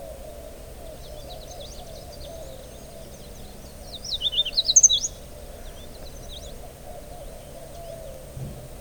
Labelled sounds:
Mangrove Warbler (Setophaga petechia)
- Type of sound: song
- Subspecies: rhizophorae
- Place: Topolobampo, Ahome, Sinaloa, Mexico
- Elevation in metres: 40
- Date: 2020-06-17 07:00